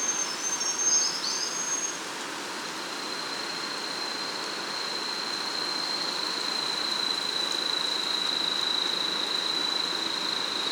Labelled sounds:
Yellow-bellied Bush Warbler (Horornis acanthizoides)
- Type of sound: song